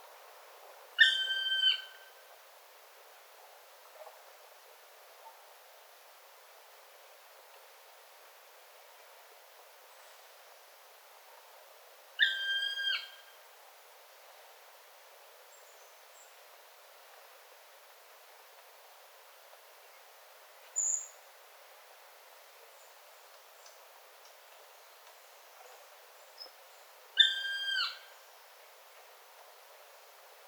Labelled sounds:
Black Woodpecker (Dryocopus martius)
- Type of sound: call